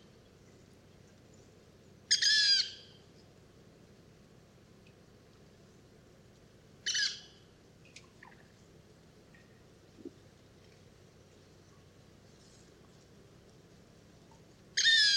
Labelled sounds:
Water Rail (Rallus aquaticus)